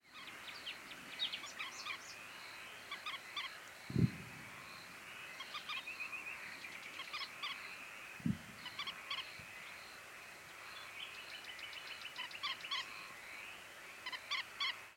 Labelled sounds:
Common Moorhen (Gallinula chloropus)
- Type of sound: flight call, nocturnal flight call
- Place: Marais de Remoules (Camargue), Arles, Bouches-du-Rhone, France
- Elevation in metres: 0
- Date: 2020-05-31 23:00